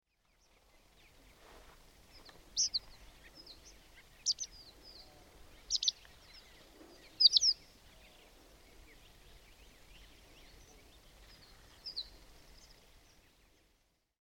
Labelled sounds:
Horned Lark (Eremophila alpestris)
- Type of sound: call
- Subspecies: brandti
- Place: Chandmani, Khovd, Mongolia
- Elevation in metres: 2700
- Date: 2022-09-07 10:30